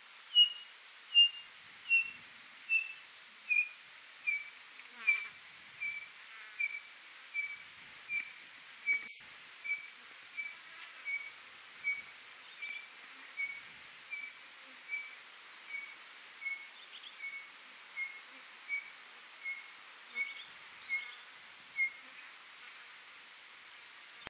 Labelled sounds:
Pririt Batis (Batis pririt)
- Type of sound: song